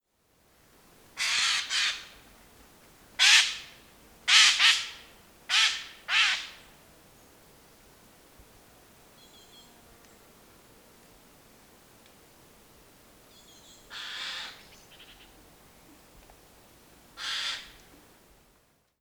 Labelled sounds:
Eurasian Jay (Garrulus glandarius)
- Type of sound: alarm call
- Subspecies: cervicalis
- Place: Djebel Statir, Ouergech, Ghardimaou, Gouvernorat de Jendouba, Tunisia
- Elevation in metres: 1100
- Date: 2015-11-13 12:40